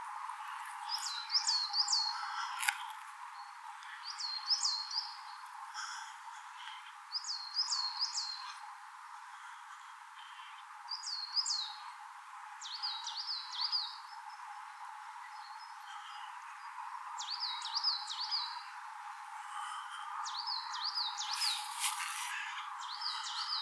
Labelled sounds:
Coal Tit (Periparus ater)
- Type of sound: call, song
- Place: Bobingen / Schwettinger -in Bayern, Germany
- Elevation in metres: 516
- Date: 2018-09-28